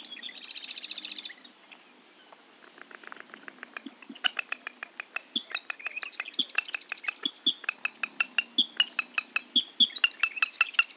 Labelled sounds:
Purple Gallinule (Porphyrio martinica)
- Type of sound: call